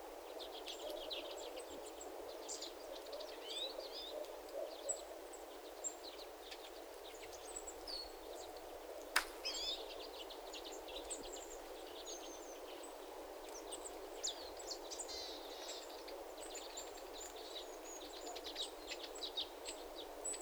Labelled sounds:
Common Redpoll (Acanthis flammea)